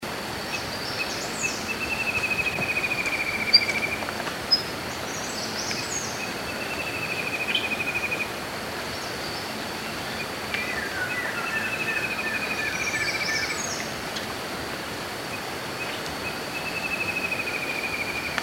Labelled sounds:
Fan-tailed Cuckoo (Cacomantis flabelliformis)
- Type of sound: song
- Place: 'Ambua Lodge', Southern Highlands, Papua New Guinea
- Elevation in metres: 2030
- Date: 2006-12-28 18:15
- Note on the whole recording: Id? Not seen. Ref.: NK (A 308-322)